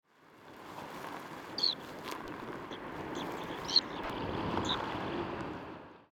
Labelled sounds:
Western Sandpiper (Calidris mauri)
- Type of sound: call
- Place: Safety Sound, Nome Census Area, Alaska, United States
- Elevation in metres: 0
- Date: 2017-06-05 16:33